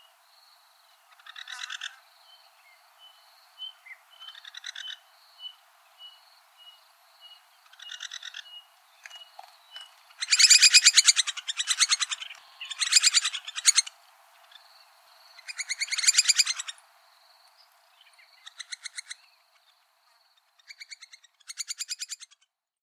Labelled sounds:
Cardinal Woodpecker (Dendropicos fuscescens)
- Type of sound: call